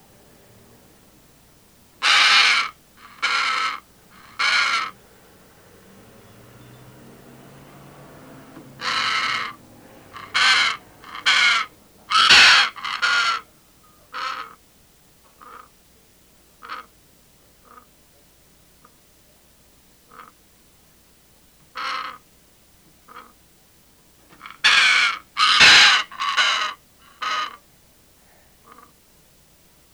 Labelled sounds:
Pesquet's Parrot (Psittrichas fulgidus)